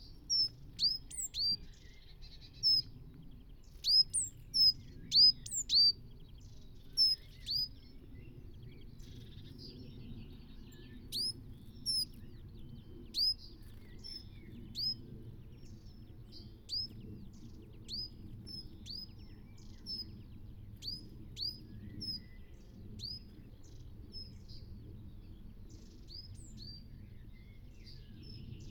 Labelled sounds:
Coal Tit (Periparus ater)
- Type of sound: call